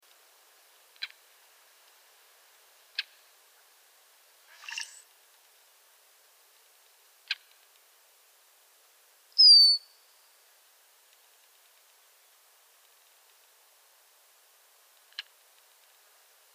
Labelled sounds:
Brewer's Blackbird (Euphagus cyanocephalus)
- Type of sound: call, song
- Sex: female, male
- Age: adult
- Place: Mike's Sky Rancho, Sierra San Pedro Martir, Baja California, Mexico
- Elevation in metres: 1200
- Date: 2021-05-18 13:58
- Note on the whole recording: male 2 m up on lower branch of a willow tree, flaring its tail with the gurgle songs; calls at end are a female in flight, which is probably why the male took off at that point